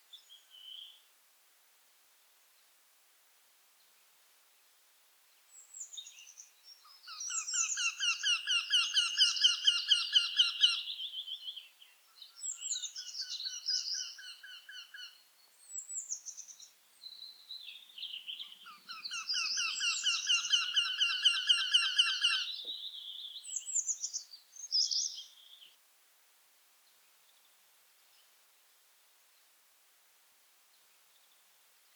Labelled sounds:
Eurasian Wryneck (Jynx torquilla)